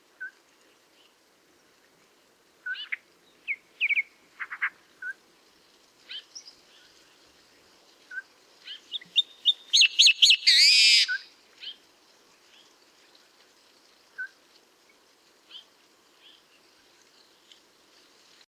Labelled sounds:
Long-tailed Meadowlark (Leistes loyca)
- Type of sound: song